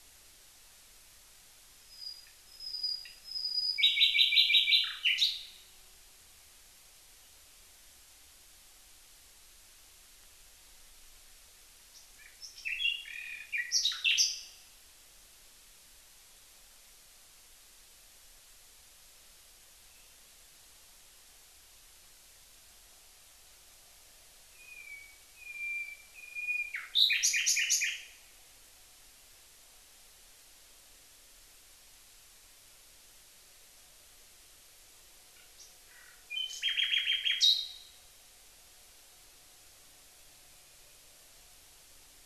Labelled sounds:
Common Nightingale (Luscinia megarhynchos)
- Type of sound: song